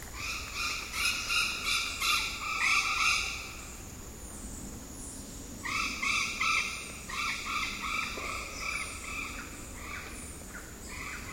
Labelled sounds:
Golden Parakeet (Guaruba guarouba)
- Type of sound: call, flight call
- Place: Tailândia, Para, Brazil
- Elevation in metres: 40
- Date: 2013-09-18 07:30
- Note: over primary foret